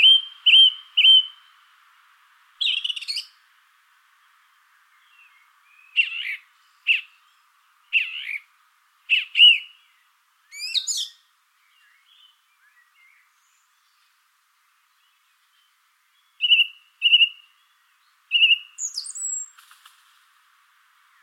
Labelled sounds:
Song Thrush (Turdus philomelos)
- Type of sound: song